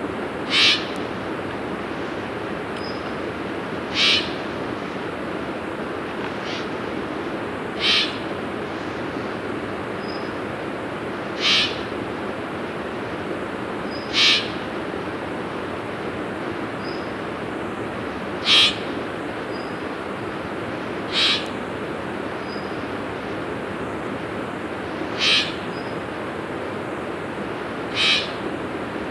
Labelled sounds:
Black-collared Jay (Cyanolyca armillata)
- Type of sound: call